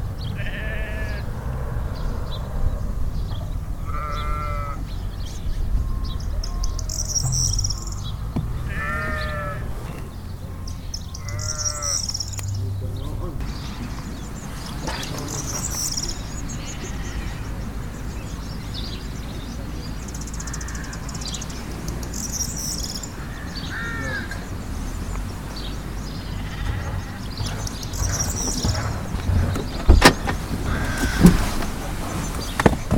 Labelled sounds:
Corn Bunting (Emberiza calandra)
- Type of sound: song